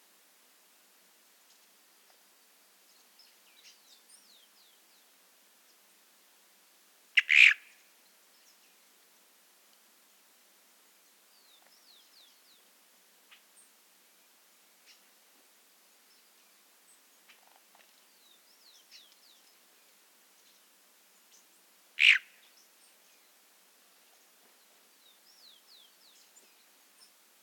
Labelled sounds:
Chalk-browed Mockingbird (Mimus saturninus)
- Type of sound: song